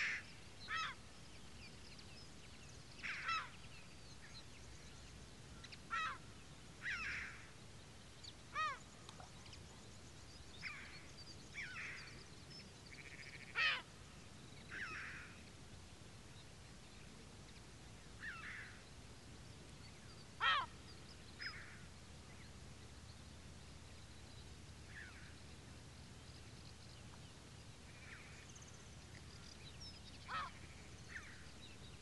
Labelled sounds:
Red-billed Chough (Pyrrhocorax pyrrhocorax)
- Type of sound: call